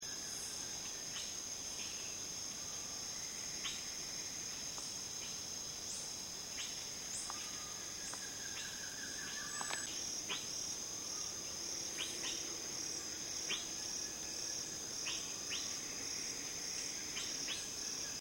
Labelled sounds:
Razor-billed Curassow (Mitu tuberosum)
- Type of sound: alarm call
- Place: Cocha Cashu, Madre De Dios, Peru
- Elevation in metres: 250
- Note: calls given by a bird walking away slowly